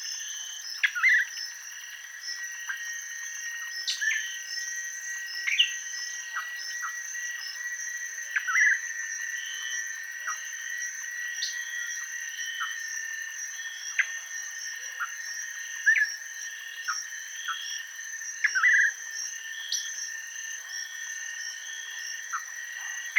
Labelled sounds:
Blue Mockingbird (Melanotis caerulescens)
- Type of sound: call